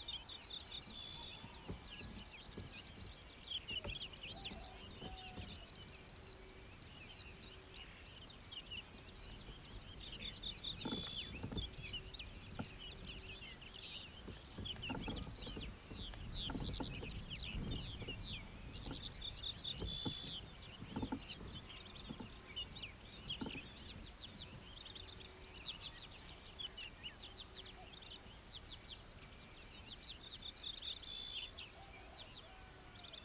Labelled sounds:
Ortolan Bunting (Emberiza hortulana)
- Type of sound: song